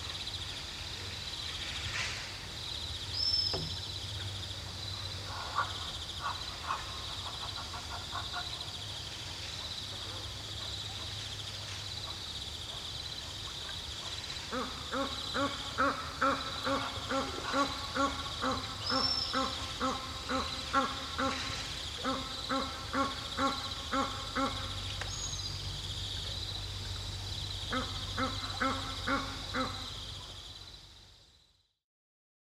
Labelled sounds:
Egyptian Goose (Alopochen aegyptiaca)
- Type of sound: call